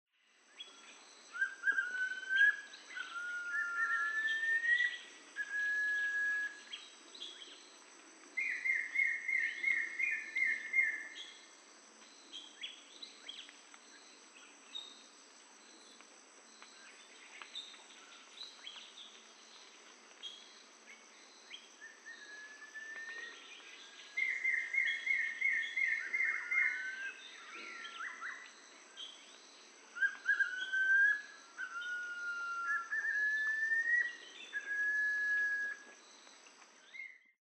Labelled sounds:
Western Striolated Puffbird (Nystalus obamai)
- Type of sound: song
- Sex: female, male
- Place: Senador Guiomard, Acre, Brazil
- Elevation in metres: 180
- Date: 2013-07-13 10:00